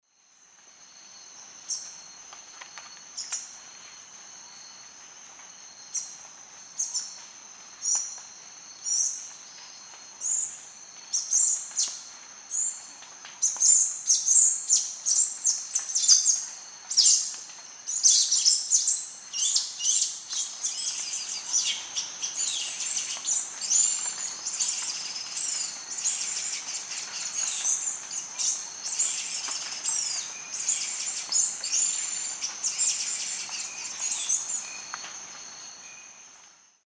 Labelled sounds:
Ochre-breasted Tanager (Chlorothraupis stolzmanni)
- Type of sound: dawn song
- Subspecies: dugandi
- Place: Esmeraldas: Playa de Oro, foothill zone ca. 7 km E of village, Río Santiago, Ecuador
- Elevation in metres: 400
- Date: 1997-06-20